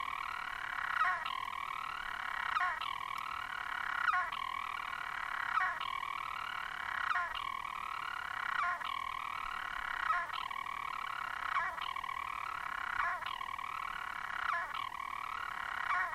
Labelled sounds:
European Storm Petrel (Hydrobates pelagicus)
- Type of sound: song